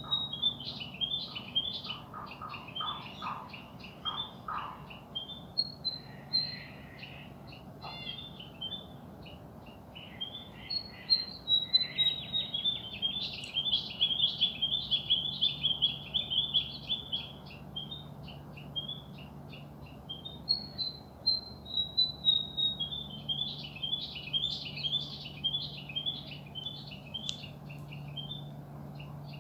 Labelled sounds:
Northern Fantail (Rhipidura rufiventris)
- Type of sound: song